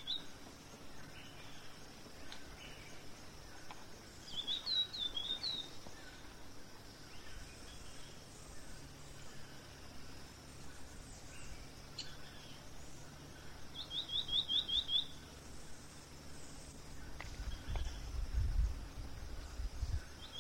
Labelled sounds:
Olivaceous Greenlet (Hylophilus olivaceus)
- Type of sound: call, song
- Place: between Abra Patricia and Afluente, Peru
- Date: 2006-06-06 08:00